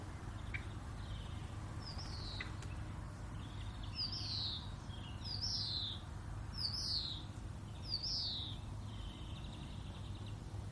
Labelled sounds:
European Greenfinch (Chloris chloris)
- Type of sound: call, song
- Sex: male
- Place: Region Hannover (near Uetze), Niedersachsen, Germany
- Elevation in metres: 60
- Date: 2021-06-17 05:34
- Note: Tascam DR-05X – Unattended NocMiG recording - not modified